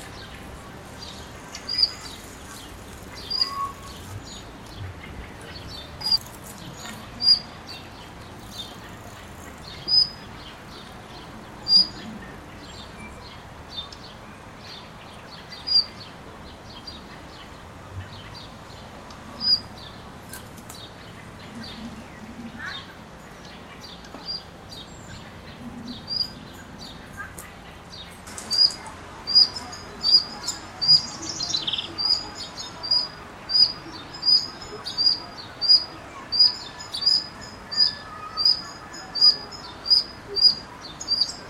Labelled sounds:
Collared Flycatcher (Ficedula albicollis)
- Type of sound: alarm call